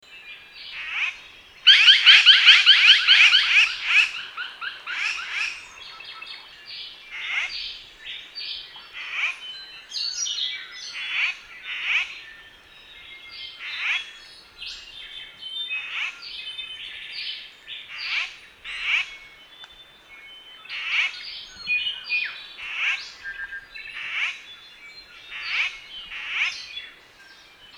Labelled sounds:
Azure-hooded Jay (Cyanolyca cucullata)
- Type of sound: call
- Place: Oaxaca-Tuxtepec Highway, above Valle Nacional, Oaxaca, Mexico
- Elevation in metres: 1600
- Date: 2015-03-24 09:50
- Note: calls from a flock of five or so birds moving low through roadside scrub in dense cloudforest, in response to playback